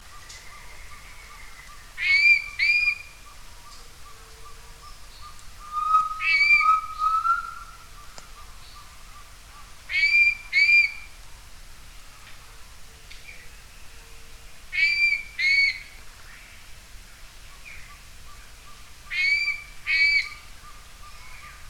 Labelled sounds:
Helmeted Manakin (Antilophia galeata)
- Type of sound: ID certainty 100%. (Archiv. tape 378 side B track 38 seq. C)